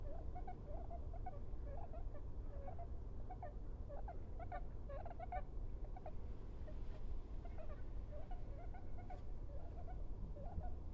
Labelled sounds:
Tundra Swan (Cygnus columbianus)
- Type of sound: call
- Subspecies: bewickii
- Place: Hensies, Hainaut, Wallonie, Belgium
- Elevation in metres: 20
- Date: 2019-12-05 16:50
- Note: Unedited record. Telinga PRO 5 + Zoom H5. Traffic noise Bird calling on the pond